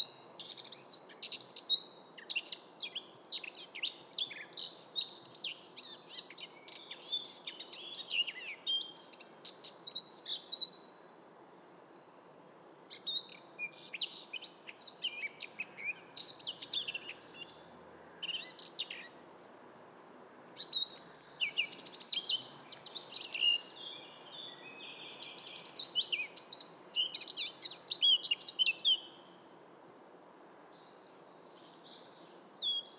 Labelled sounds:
Eurasian Blackcap (Sylvia atricapilla)
- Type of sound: song